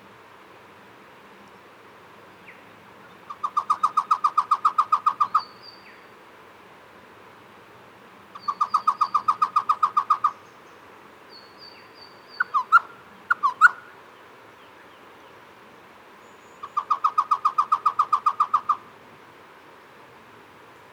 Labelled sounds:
Yellow-throated Honeyeater (Nesoptilotis flavicollis)